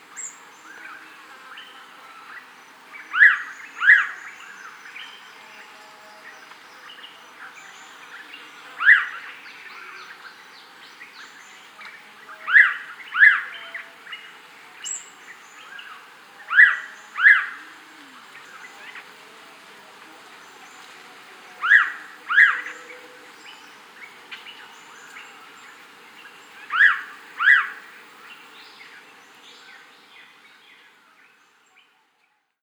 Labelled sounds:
Hooded Pitta (Pitta sordida)
- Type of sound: song